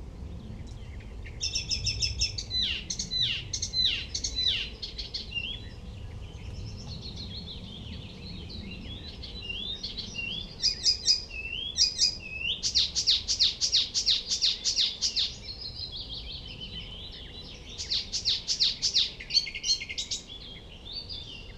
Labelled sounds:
Icterine Warbler (Hippolais icterina)
- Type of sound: song